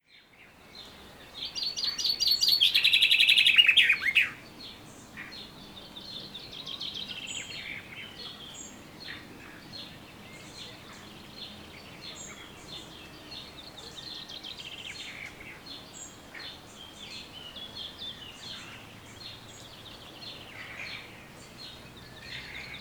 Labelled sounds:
Common Chaffinch (Fringilla coelebs)
- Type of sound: song
- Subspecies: moreletti
- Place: Azores, Portugal
- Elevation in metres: 260
- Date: 2015-07-06 17:30